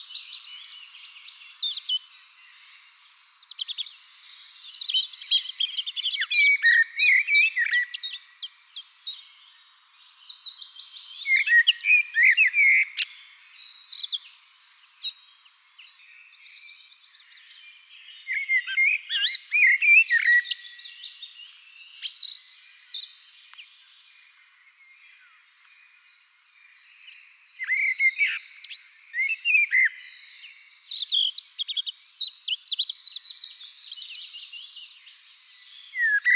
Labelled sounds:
Common Blackbird (Turdus merula)
- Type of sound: song